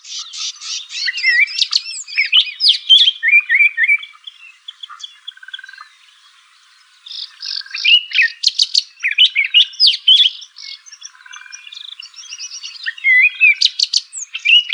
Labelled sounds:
White-throated Robin-Chat (Cossypha humeralis)
- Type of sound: call
- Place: Klerksdorp, Southern DC, North West, South Africa
- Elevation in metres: 1400
- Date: 2018-02-03 05:30